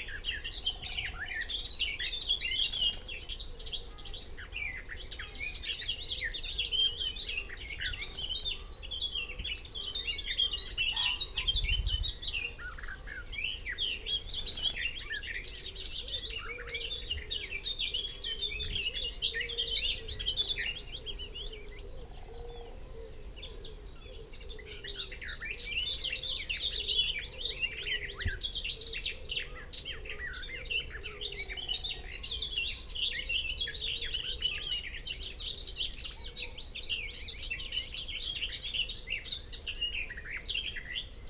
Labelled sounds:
Garden Warbler (Sylvia borin)
- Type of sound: song